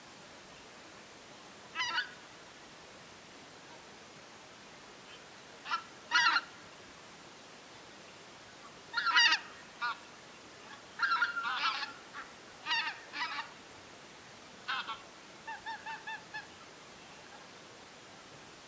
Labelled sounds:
Greater White-fronted Goose (Anser albifrons)
- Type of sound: nocturnal flight call
- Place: Tombeek Kerkstraat (near Overijse), Vlaams-Brabant, Vlaanderen, Belgium
- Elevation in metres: 50
- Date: 2021-11-21 23:00